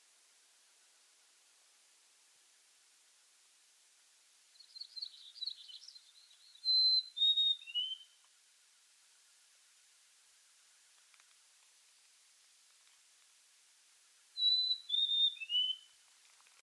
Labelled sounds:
Mountain Chickadee (Poecile gambeli)
- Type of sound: song